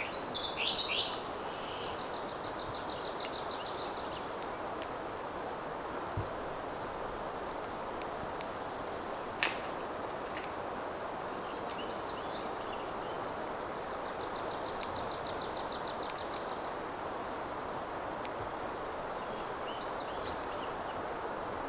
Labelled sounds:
Arctic Warbler (Phylloscopus borealis)
- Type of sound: song